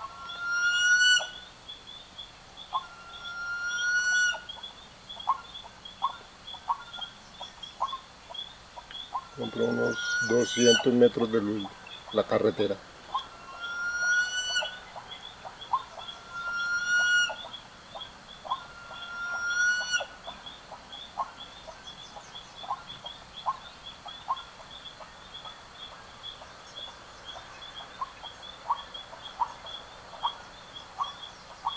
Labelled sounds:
Cauca Guan (Penelope perspicax)